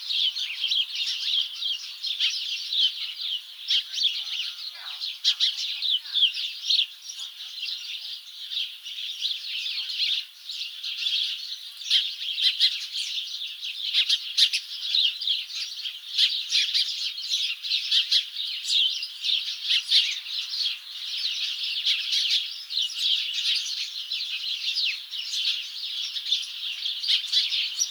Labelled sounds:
House Sparrow (Passer domesticus)